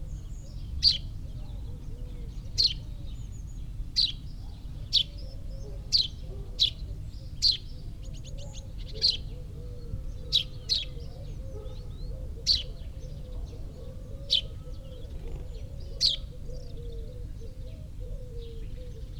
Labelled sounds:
Eurasian Tree Sparrow (Passer montanus)
- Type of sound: call